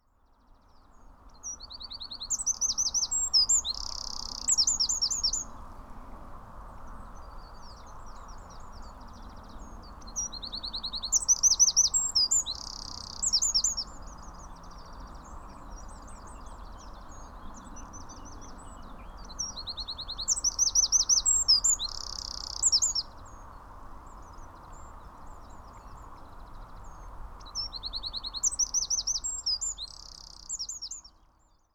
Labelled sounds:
Eurasian Wren (Troglodytes troglodytes)
- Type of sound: song
- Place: Exeter Canal, Exminster, Devon, United Kingdom
- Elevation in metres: 3
- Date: 2012-04-13